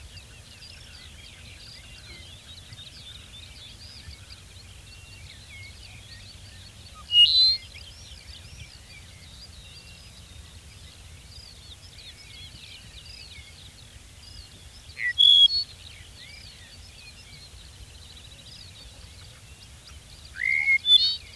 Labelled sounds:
Dupont's Lark (Chersophilus duponti)
- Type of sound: song